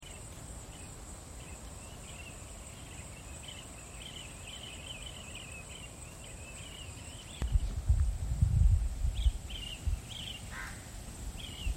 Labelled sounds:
White-throated Bee-eater (Merops albicollis)
- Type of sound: flight call, song
- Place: Kilifi County, Kenya
- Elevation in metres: 0
- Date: 2018-03-08 16:12
- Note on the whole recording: Many bee-eaters on the side of the road in the trees and on an electricity line. Some flight displays